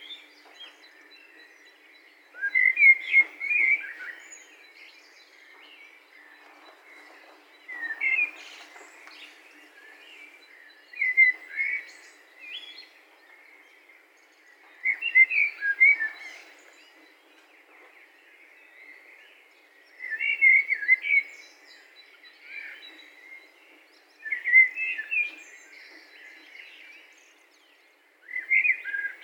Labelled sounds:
Common Blackbird (Turdus merula)
- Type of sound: song